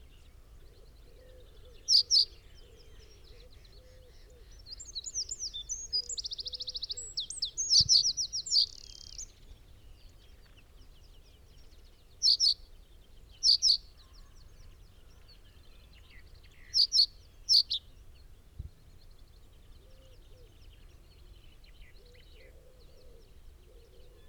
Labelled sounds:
Common Reed Bunting (Emberiza schoeniclus)
- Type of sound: song